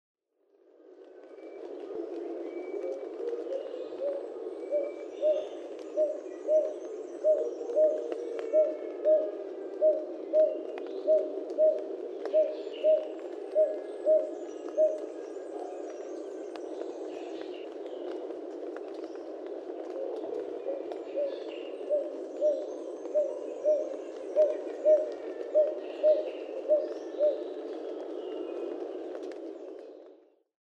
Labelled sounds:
Narina Trogon (Apaloderma narina)